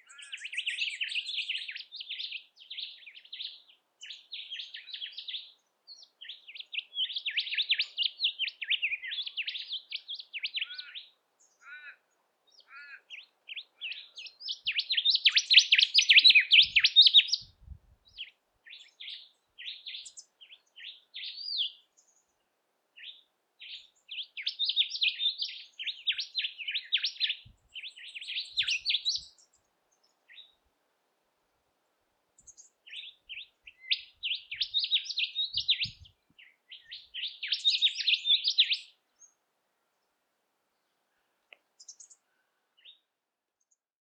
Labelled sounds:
Rufous Whistler (Pachycephala rufiventris)
- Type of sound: song